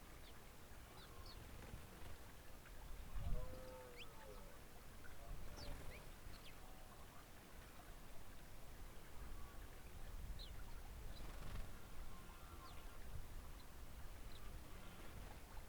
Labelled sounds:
House Sparrow (Passer domesticus)
- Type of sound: call